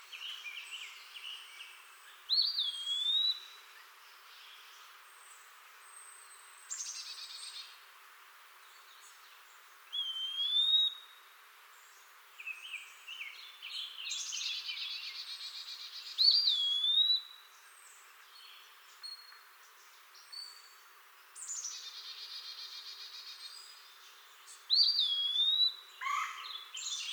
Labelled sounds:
Eastern Wood Pewee (Contopus virens)
- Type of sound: song
- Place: Sewanee, Franklin County, Tennessee, United States
- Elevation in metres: 580
- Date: 2007-05-10 06:44